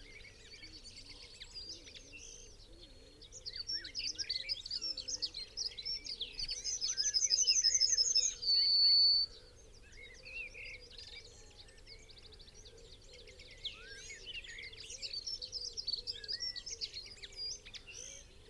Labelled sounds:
Yellowhammer (Emberiza citrinella)
- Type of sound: song